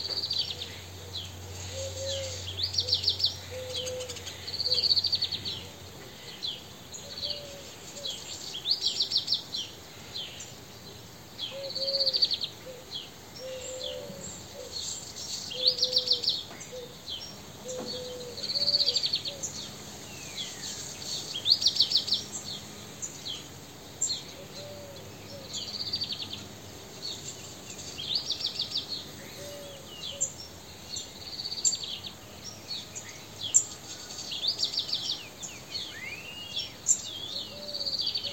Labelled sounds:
Black Redstart (Phoenicurus ochruros)
- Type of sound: song